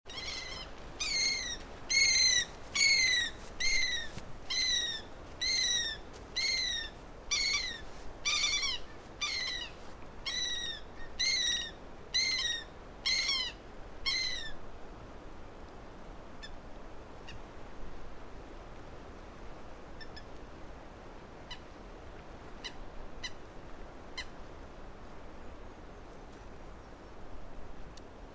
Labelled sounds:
Andean Gull (Chroicocephalus serranus)
- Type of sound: flight call
- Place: Llanganuco lakes, Huascaran National Park, Ancash, Peru
- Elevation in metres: 4800
- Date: 2016-08-11 07:00
- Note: Same individual as in XC350720